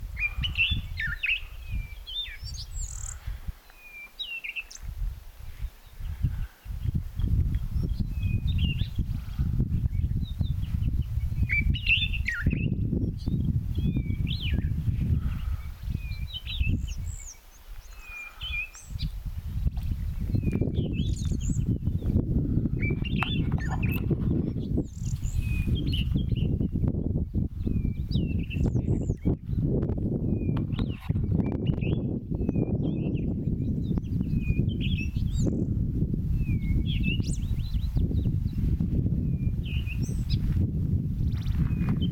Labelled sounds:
African Red-eyed Bulbul (Pycnonotus nigricans)
- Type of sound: call
- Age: adult
- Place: Olea hills, outside town, Jagersfontein, Free State, South Africa
- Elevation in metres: 1500
- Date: 2022-09-26 10:00